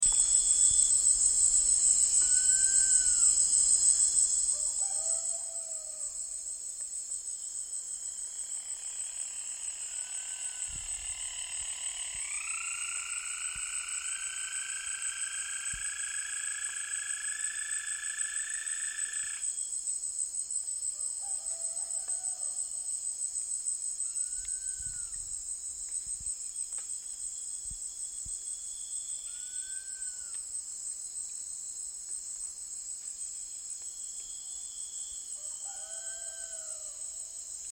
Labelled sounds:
Long-billed Woodcreeper (Nasica longirostris)
- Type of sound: call
- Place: San Lorenzo, Loreto, Peru
- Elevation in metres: 160
- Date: 2013-06-19